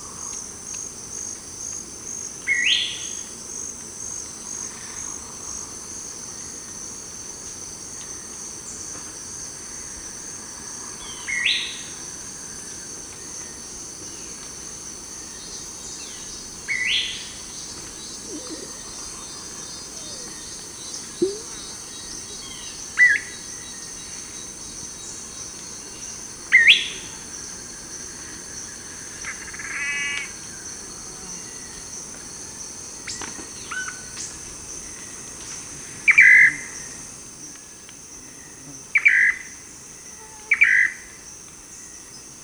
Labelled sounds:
Blue-backed Manakin (Chiroxiphia pareola)
- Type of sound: call